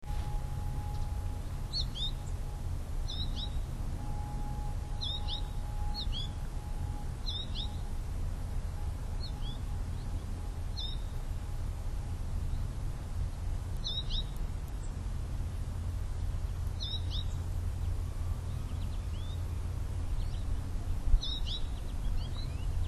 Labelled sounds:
American Goldfinch (Spinus tristis)
- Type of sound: call
- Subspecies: jewetti
- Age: nestling
- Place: Rocky Point Bird Observatory, Vancouver Island, BC, Canada
- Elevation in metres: 3
- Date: 2010-08-12 09:30
- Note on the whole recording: Sounds from young American Goldfinch